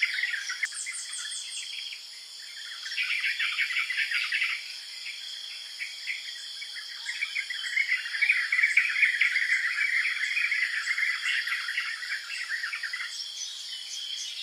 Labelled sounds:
Yellow-vented Bulbul (Pycnonotus goiavier)
- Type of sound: song